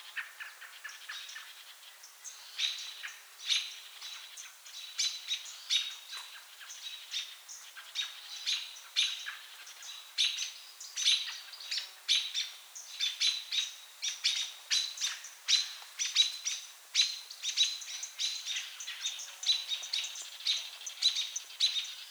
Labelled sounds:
American Robin (Turdus migratorius)
- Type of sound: alarm call